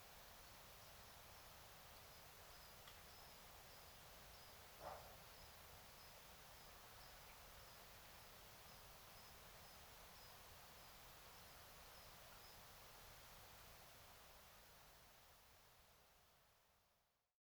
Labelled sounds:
White-rumped Swift (Apus caffer)